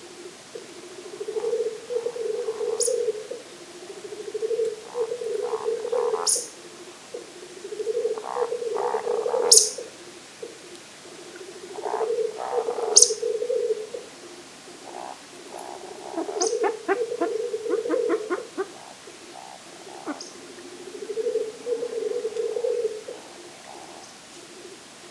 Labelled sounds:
Black Grouse (Lyrurus tetrix)
- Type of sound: song